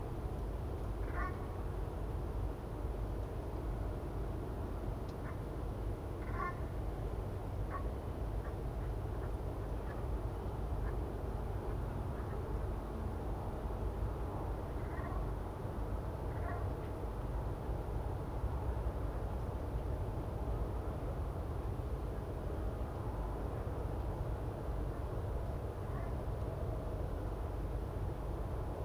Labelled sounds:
Brant Goose (Branta bernicla)
- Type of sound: nocturnal flight call
- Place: Bodegraven, Bodegraven-Reeuwijk, Zuid-Holland, Netherlands
- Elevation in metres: 0
- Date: 2020-10-11 5:15
- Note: wow, rare species for this location! Loud and clear during nightrecording